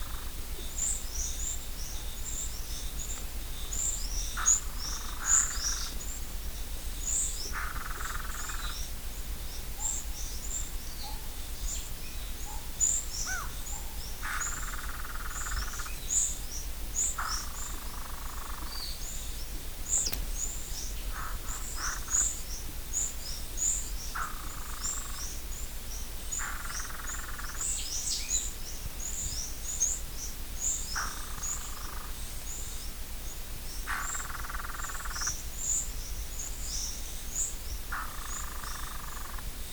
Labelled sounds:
Natterer's Slaty Antshrike (Thamnophilus stictocephalus)
- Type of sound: call